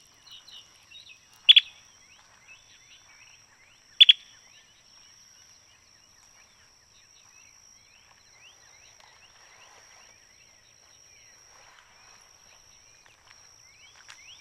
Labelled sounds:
Wilson's Plover (Charadrius wilsonia)
- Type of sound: call